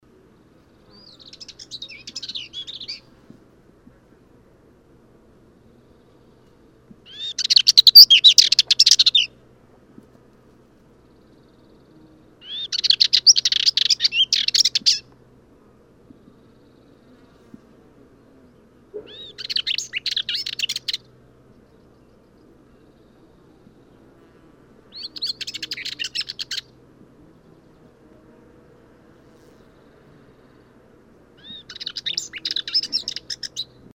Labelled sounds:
Eastern Subalpine Warbler (Curruca cantillans)
- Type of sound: song
- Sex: male
- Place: Serra de Rubió, Spain
- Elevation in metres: 800
- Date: 2017-04-20 13:00